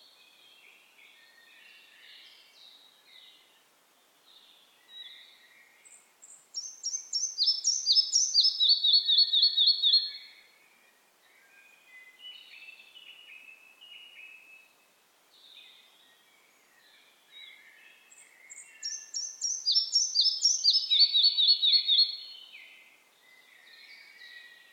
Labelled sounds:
Red-breasted Flycatcher (Ficedula parva)
- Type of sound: song